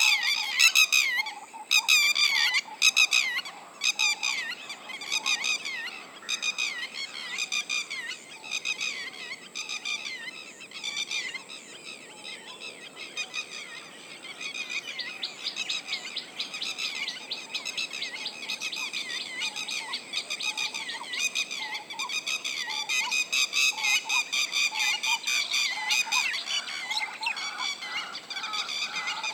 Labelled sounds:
Red-wattled Lapwing (Vanellus indicus)
- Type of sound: call